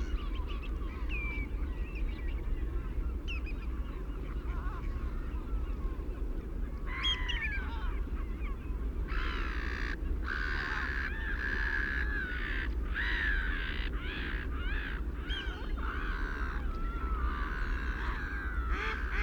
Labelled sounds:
Black-headed Gull (Chroicocephalus ridibundus)